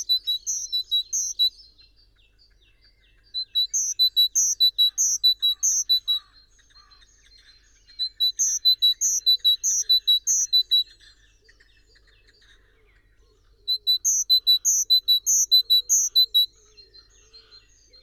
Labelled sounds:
Great Tit (Parus major)